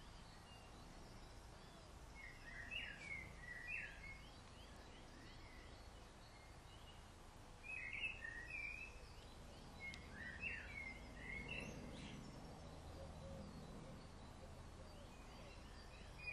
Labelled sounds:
Common Blackbird (Turdus merula)
- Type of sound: song